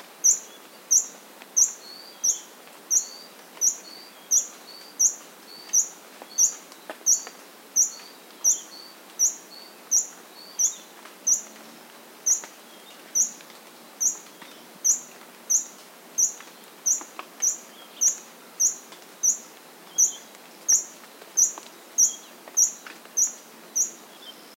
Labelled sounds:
Bronzy Inca (Coeligena coeligena)
- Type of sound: song